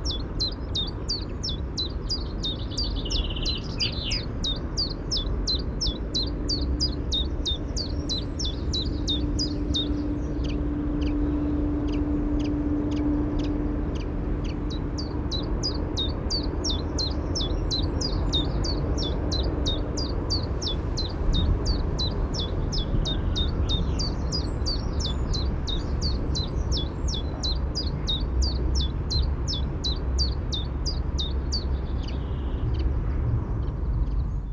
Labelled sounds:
Common Chiffchaff (Phylloscopus collybita)
- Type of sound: song